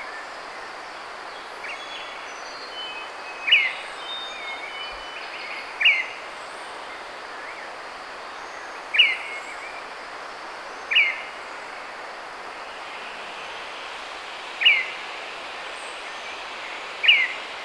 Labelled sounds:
Grey-breasted Wood Wren (Henicorhina leucophrys)